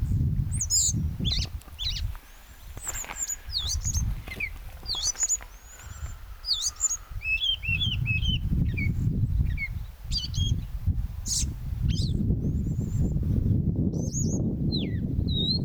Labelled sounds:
Kalahari Scrub Robin (Cercotrichas paena)